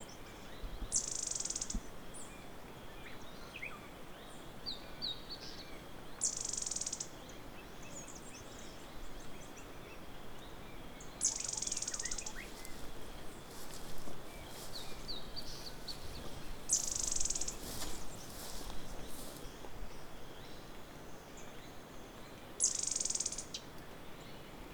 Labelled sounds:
Cinnamon Flycatcher (Pyrrhomyias cinnamomeus)
- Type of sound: song
- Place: Ibague, Tolima, Colombia
- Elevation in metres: 2400
- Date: 2023-03-15 07:00